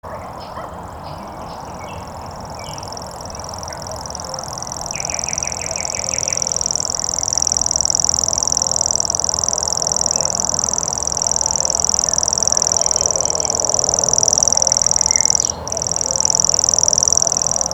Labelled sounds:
Common Grasshopper Warbler (Locustella naevia)
- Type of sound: song
- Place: Moskakasy, Morgaushskiy rayon, Chuvashia, Russian Federation
- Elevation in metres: 180
- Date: 2016-05-15 19:30